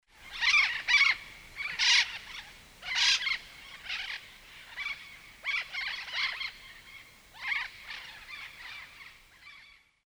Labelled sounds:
Yellow-eared Parrot (Ognorhynchus icterotis)
- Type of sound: call
- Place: Finca La Siberia, Roncesvalles, Tolima, Colombia
- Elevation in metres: 2650
- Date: 1999-05-07
- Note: Calls from perched birds